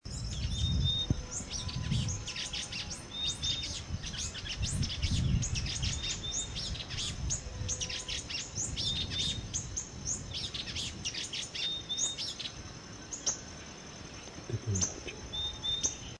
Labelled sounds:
Silver-beaked Tanager (Ramphocelus carbo)
- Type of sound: song
- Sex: male
- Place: Santa Cruz: 'Hotel Flora y Fauna', Buena Vista, Bolivia
- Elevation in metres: 380
- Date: 1998-10-10 08:30
- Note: Songs of a perched male. Also calls of Euphonia chlorotica